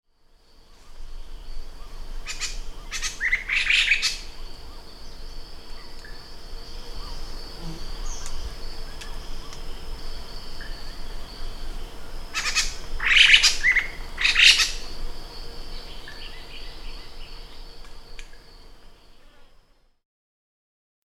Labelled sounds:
Lesser Necklaced Laughingthrush (Garrulax monileger)
- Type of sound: call
- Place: Tam Dao, Vietnam
- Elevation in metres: 800